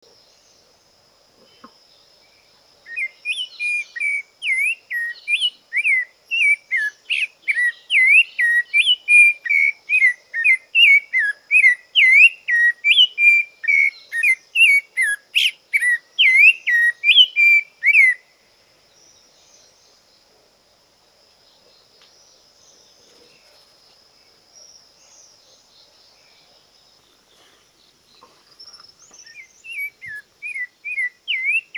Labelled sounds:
Rufous-bellied Thrush (Turdus rufiventris)
- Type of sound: song
- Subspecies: rufiventris
- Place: Pelotas, Pelotas, Rio Grande do Sul, Brazil
- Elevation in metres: 0
- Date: 2015-11-12 05:30